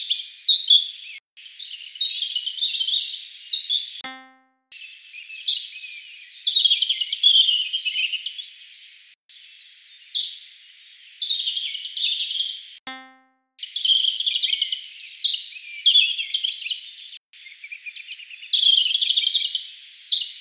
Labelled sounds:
European Robin (Erithacus rubecula)
- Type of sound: song